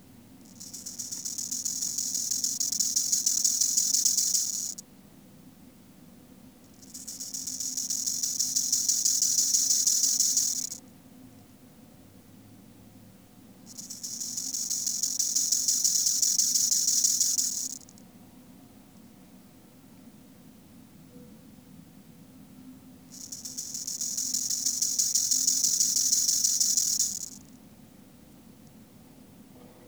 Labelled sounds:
Chorthippus biguttulus
- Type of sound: calling song
- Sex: male
- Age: adult
- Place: St. Philipsland, Netherlands
- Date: 1992-09-09
- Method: studio recording
- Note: op 0.00(4x), traag,avond